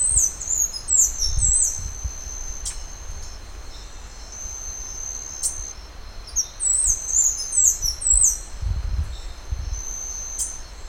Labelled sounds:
Orange-billed Sparrow (Arremon aurantiirostris)
- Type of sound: song